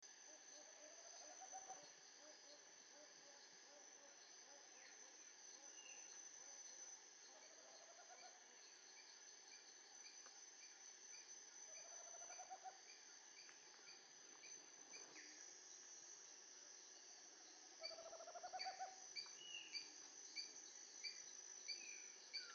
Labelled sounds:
Tropical Screech Owl (Megascops choliba)
- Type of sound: song
- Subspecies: surutus
- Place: Barba Azul Nature Reserve, Beni, Bolivia
- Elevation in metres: 150
- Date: 2021-11-14 05:06
- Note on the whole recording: not seen; from the canopy of medium-stature palm-dominated forest island; more than one bird; recording gradually improves; interval shortened at 3:35 from 05:12 hours for fragment of a quaver (overlay of Glaucidium), then long gap until more strong vocalizing after 5:01, when loud and close